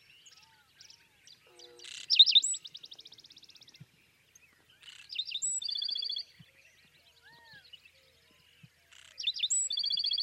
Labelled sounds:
Black-throated Sparrow (Amphispiza bilineata)
- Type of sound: dawn song